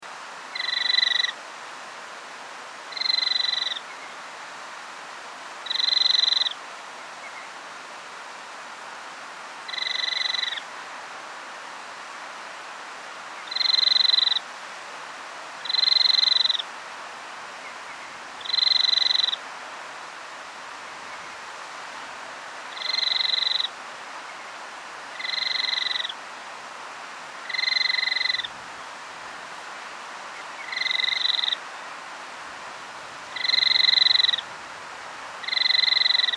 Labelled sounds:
Loja Tapaculo (Scytalopus androstictus)
- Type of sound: call
- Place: Cerro Toledo, Podocarpus NP, Loja, Ecuador
- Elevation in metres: 3100
- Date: 2018-03-29